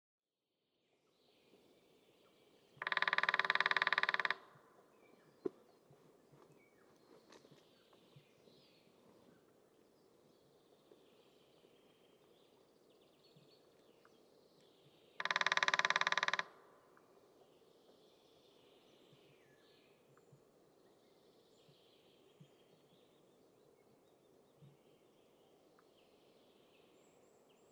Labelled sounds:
Lesser Spotted Woodpecker (Dryobates minor)
- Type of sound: drumming
- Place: Gmina Białowieża (near Białowieża), hajnowski, podlaskie, Poland
- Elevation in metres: 170
- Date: 2017-04-20 10:00